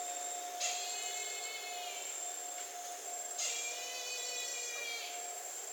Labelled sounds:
Brahminy Kite (Haliastur indus)
- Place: Peninsular Malaysia (near Kuala Sepetang), Perak, Malaysia
- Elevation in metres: 20
- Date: 2015-06-26 18:00